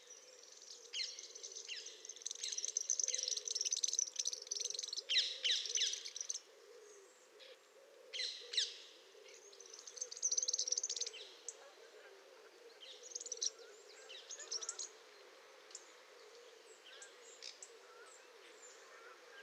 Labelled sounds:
Common Grasshopper Warbler (Locustella naevia)